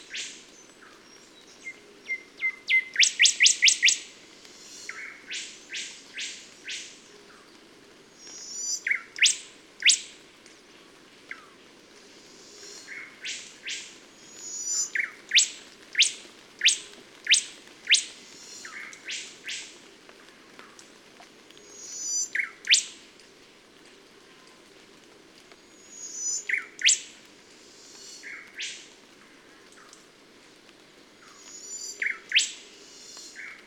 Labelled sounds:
Regent Whistler (Pachycephala schlegelii)
- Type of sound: song